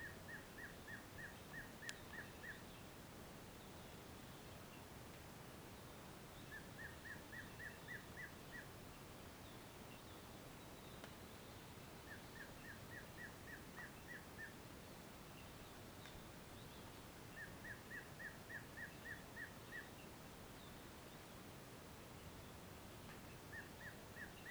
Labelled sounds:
Smoky Bush Tyrant (Myiotheretes fumigatus)
- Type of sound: song